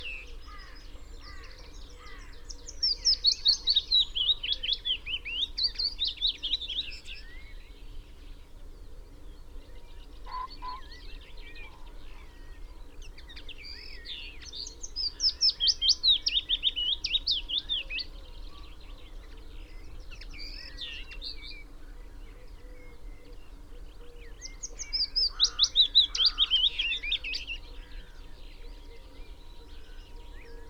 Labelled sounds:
Willow Warbler (Phylloscopus trochilus)
- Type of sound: song
- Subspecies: trochilus
- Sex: male
- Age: adult
- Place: Ryedale District (near Helperthorpe), North Yorkshire, England, United Kingdom
- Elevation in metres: 80
- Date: 0020-04-19 05:17
- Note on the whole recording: Willow warbler song ... xlr mics in SASS to Zoom H5 ... not filtered ... background noise ... SASS wedged in crook of tree ... taken from extended recording